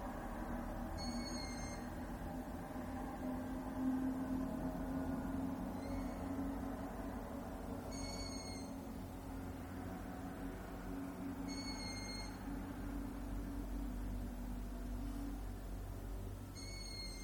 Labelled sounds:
Long-eared Owl (Asio otus)
- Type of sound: begging call